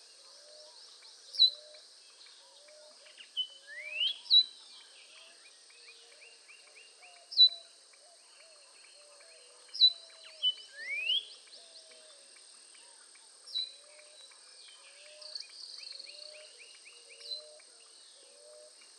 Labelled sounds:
Orchard Oriole (Icterus spurius)